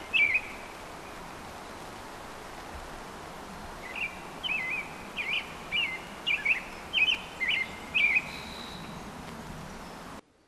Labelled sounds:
American Robin (Turdus migratorius)
- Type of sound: song